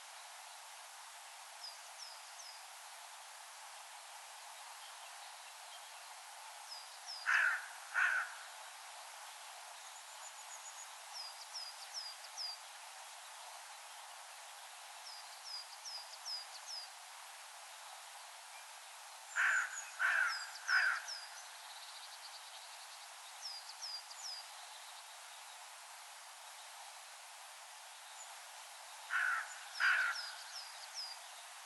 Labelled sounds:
Carrion Crow (Corvus corone)
- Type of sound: call